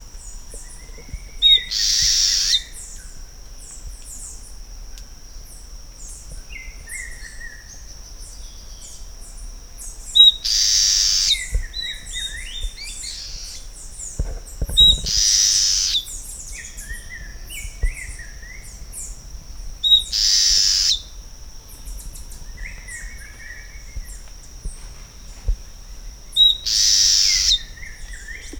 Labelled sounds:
Ochre-rumped Antbird (Drymophila ochropyga)
- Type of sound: song
- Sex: male
- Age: adult
- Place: Miracatu, São Paulo, Brazil
- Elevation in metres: 700
- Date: 2021-01-16 08:30
- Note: ID 100% certain, female seen as well. Road to Legado das Águas reserve